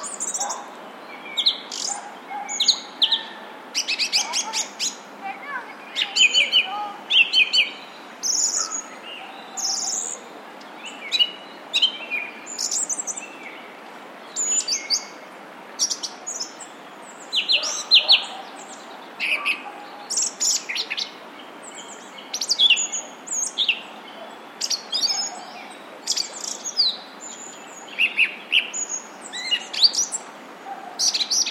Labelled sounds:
Song Thrush (Turdus philomelos)
- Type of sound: song